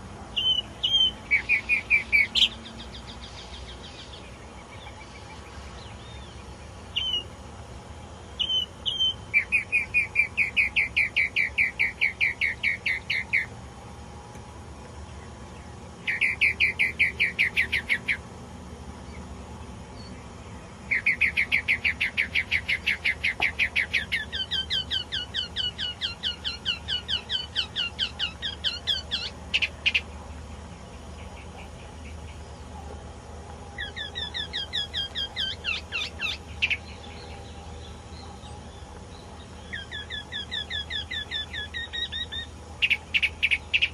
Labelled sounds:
Chalk-browed Mockingbird (Mimus saturninus)
- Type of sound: song